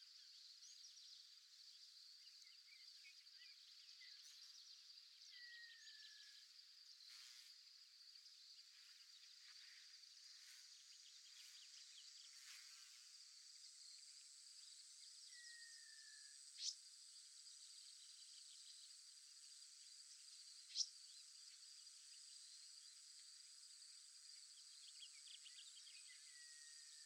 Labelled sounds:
Montezuma Quail (Cyrtonyx montezumae)
- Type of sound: song